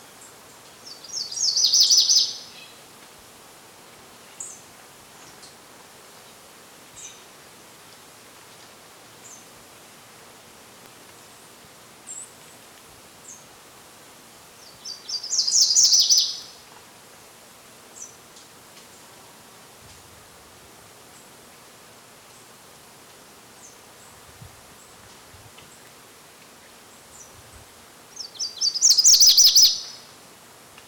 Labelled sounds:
Slate-throated Whitestart (Myioborus miniatus)
- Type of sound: song
- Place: Cerro San Felipe (La Cumbre), Oaxaca 2600 -, Mexico
- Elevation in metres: 2800
- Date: 2001-03-11 10:00